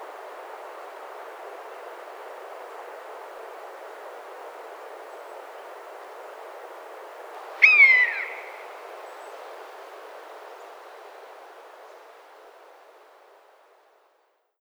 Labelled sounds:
Common Buzzard (Buteo buteo)
- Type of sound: flight call